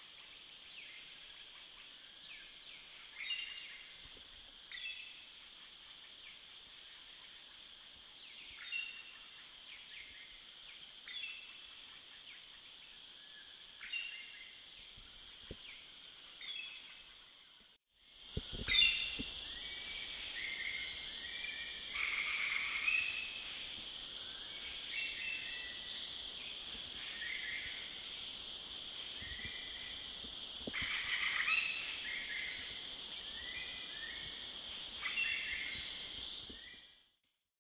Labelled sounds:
Andaman Woodpecker (Dryocopus hodgei)